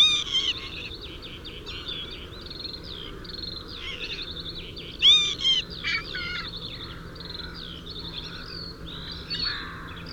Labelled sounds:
Northern Lapwing (Vanellus vanellus)